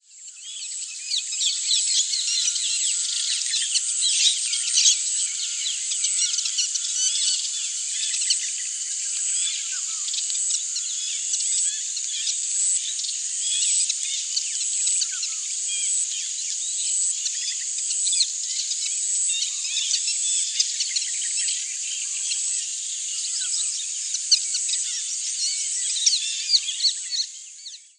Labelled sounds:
Chestnut Munia (Lonchura atricapilla)
- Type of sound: call
- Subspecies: sinensis
- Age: adult
- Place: Neo Tiew Lane, Singapore
- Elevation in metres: 10
- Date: 2020-12-25 08:30